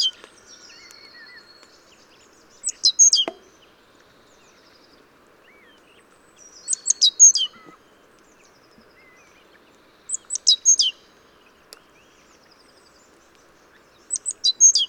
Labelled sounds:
Great Tit (Parus major)
- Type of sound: song